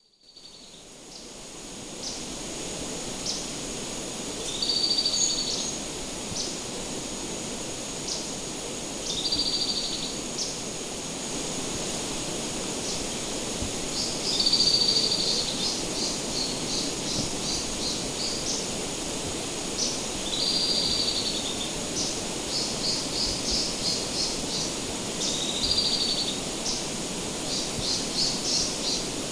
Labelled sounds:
Blue-crowned Manakin (Lepidothrix coronata)
- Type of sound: call
- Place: Bocana de Puriscal, San José, Costa Rica
- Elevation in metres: 650
- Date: 2018-09-29 10:00
- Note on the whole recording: female bird calling